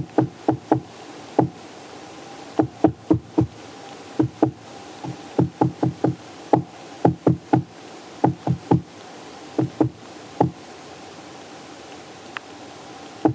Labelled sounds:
Black Woodpecker (Dryocopus martius)
- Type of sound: drumming